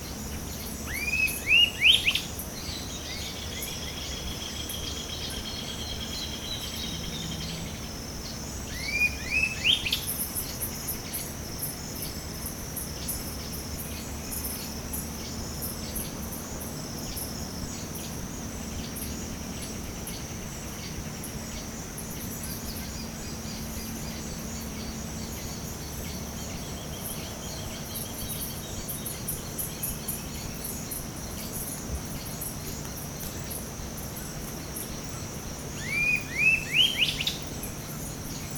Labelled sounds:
Red-billed Scythebill (Campylorhamphus trochilirostris)
- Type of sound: song
- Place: Pilcomayo, Formosa, Argentina
- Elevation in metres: 80
- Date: 2018-04-16 19:00